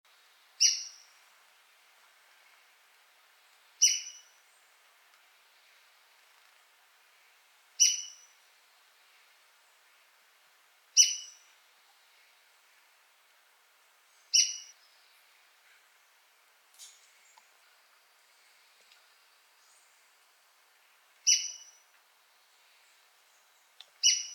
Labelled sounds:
Round-tailed Manakin (Ceratopipra chloromeros)
- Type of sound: call
- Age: adult
- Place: Sadiri Lodge, Bolivia
- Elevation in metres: 900
- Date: 2023-11-03 13:47
- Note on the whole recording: calls from a female-plumaged bird 7m up inside forest, seemingly by itself